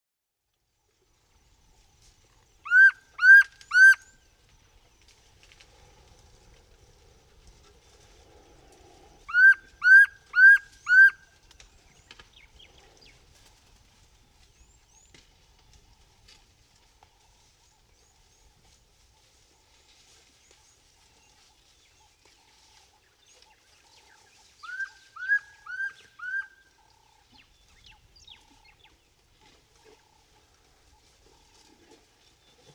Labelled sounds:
Common Scimitarbill (Rhinopomastus cyanomelas)
- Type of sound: call
- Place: Northern Tuli Game Reserve, Botswana
- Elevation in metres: 550
- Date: 2023-09-09 07:00